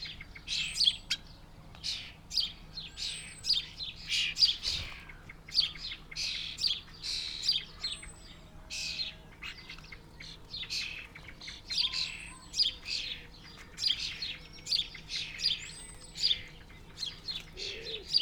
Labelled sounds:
Common Starling (Sturnus vulgaris)